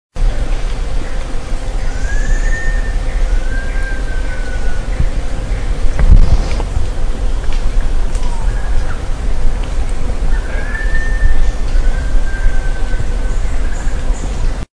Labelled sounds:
Eastern Striolated Puffbird (Nystalus striolatus)
- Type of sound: song
- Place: Tucuruí dam, right margin of the lake, state of Pará, Brazil
- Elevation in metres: 50
- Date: 2006-08-21 09:00
- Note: edge of secondary forest